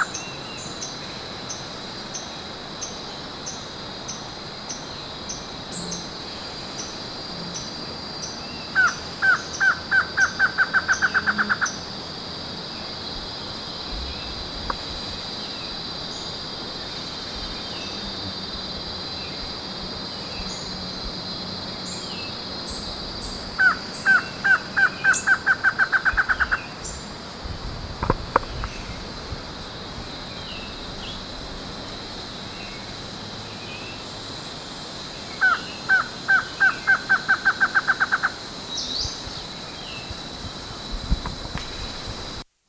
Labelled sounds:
Northern Slaty Antshrike (Thamnophilus punctatus)
- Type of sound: song